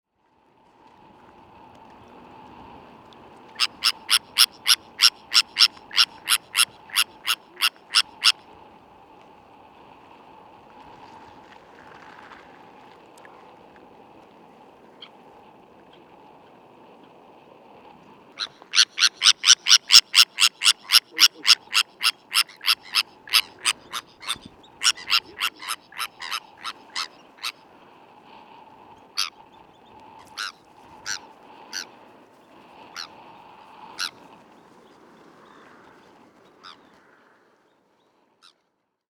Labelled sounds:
Sabine's Gull (Xema sabini)
- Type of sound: call
- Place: Barrow, North Slope Borough, Alaska, United States
- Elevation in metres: 0
- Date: 2017-06-11 15:46